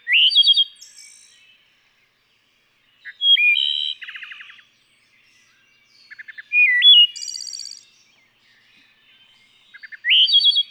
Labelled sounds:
Wood Thrush (Hylocichla mustelina)
- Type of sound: dawn song